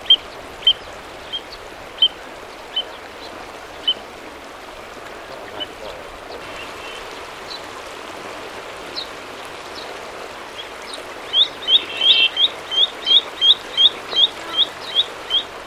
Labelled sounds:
Long-billed Plover (Charadrius placidus)